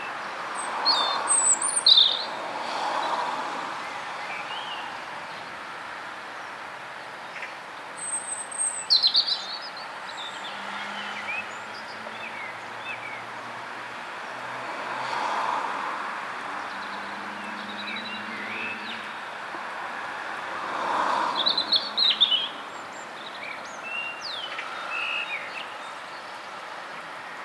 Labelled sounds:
European Robin (Erithacus rubecula)
- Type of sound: song